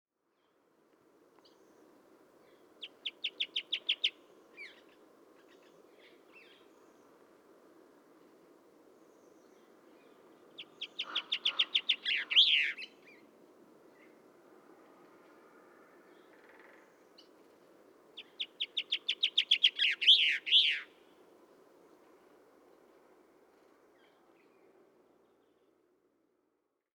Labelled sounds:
Tenerife Blue Chaffinch (Fringilla teydea)
- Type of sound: song
- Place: Pinar Chio, Tenerife, Canarias, Spain
- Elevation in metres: 1500
- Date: 2016-12-27 08:28